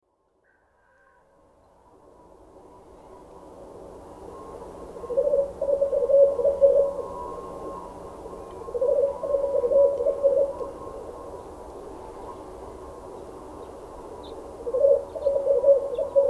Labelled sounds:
Black Grouse (Lyrurus tetrix)
- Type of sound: song
- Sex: male
- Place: Furnes, Hosbjor, county of Hedmark, Norway
- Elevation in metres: 420
- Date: 2013-10-06 10:00
- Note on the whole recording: autumn play sound from a single male